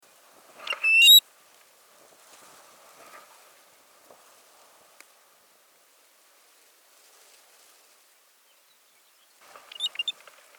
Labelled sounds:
American Golden Plover (Pluvialis dominica)
- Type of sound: call
- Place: Nome-Kougarok Road, Nome, Alaska, United States
- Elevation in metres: 100
- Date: 2015-06-01 07:53
- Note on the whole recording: Approx location only. Possibly same bird as XC354804, XC354808